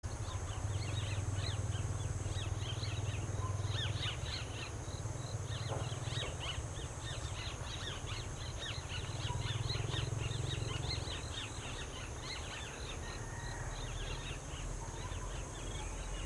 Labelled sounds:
Crested Treeswift (Hemiprocne coronata)
- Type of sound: call
- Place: Tambon Mae Win, อำเภอ แม่วาง, Chang Wat Chiang Mai, Thailand
- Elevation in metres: 420
- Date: 2018-11-18 11:00